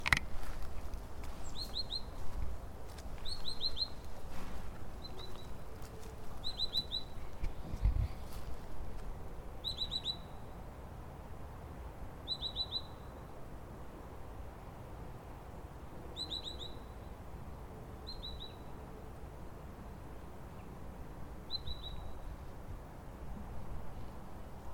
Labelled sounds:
Great Tit (Parus major)
- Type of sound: call
- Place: Baix Camp (near Cambrils), Tarragona, Catalunya, Spain
- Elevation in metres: 0
- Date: 2021-01-26 18:30